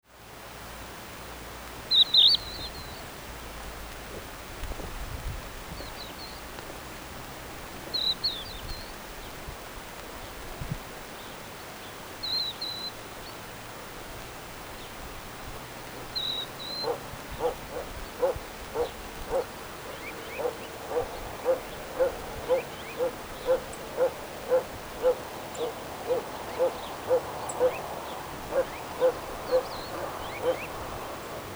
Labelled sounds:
Crested Lark (Galerida cristata)
- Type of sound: flight call
- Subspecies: meridionalis
- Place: Ayvalık, Turkey
- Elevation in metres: 45
- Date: 2006-10-24 08:00
- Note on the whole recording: A bird taking flight and joining others further away